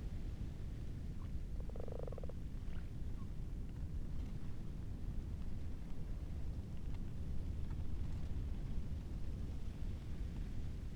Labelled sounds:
Common Frog (Rana temporaria)
- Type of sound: advertisement call